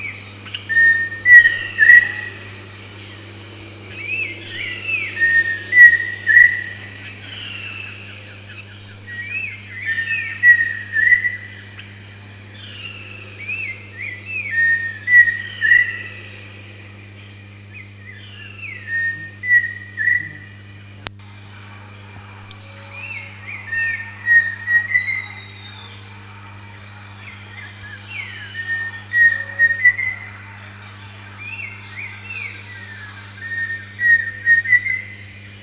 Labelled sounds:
Pheasant Cuckoo (Dromococcyx phasianellus)
- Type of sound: call
- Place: Cocha Cashu Biological Station, Manu National Park, Peru
- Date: 2001-09-02
- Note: Recording (but not sound of interest) edited. first three natural, remainder in response to pbk; these recordings show how phasianellus can make a five-note call. Habitat: Evergreen lowland forest, Flood plain forest. Ref: CC9B575